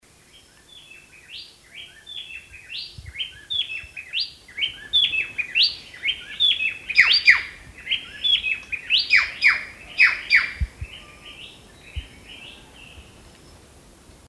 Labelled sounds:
Grey-breasted Wood Wren (Henicorhina leucophrys)
- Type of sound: song
- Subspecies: bangsi
- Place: Magdalena: San Lorenzo ridge, Sierra Nevada de Santa Marta, Colombia
- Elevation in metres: 1800
- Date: 2007-02-06 15:45